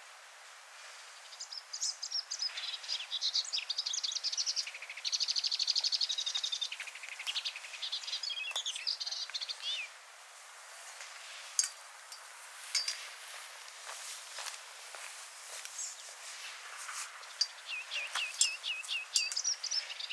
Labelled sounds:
Melodious Warbler (Hippolais polyglotta)
- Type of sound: song